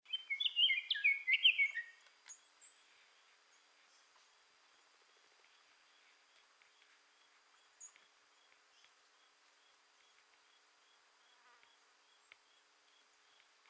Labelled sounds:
Scott's Oriole (Icterus parisorum)
- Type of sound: song
- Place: Silver Creek, Cave Creek Canyon, Cochise County, Arizona, United States
- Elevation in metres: 1500
- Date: 2010-09-28 08:00